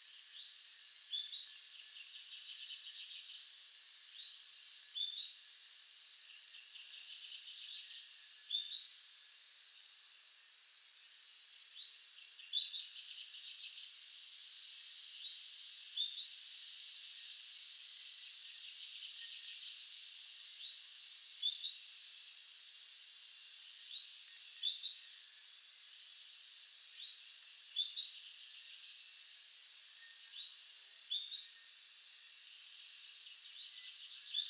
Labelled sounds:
Ochre-cheeked Spinetail (Synallaxis scutata)
- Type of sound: dawn song